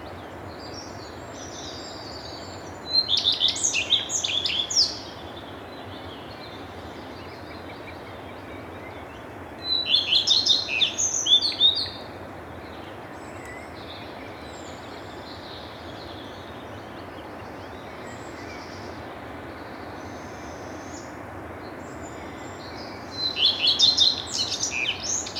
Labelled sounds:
Common Redstart (Phoenicurus phoenicurus)
- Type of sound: song